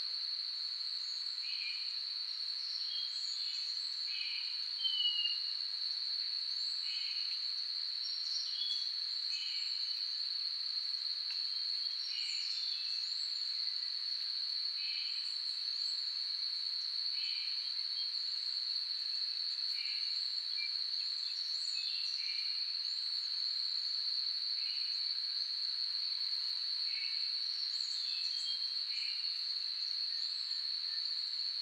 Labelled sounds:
Azure-rumped Tanager (Poecilostreptus cabanisi)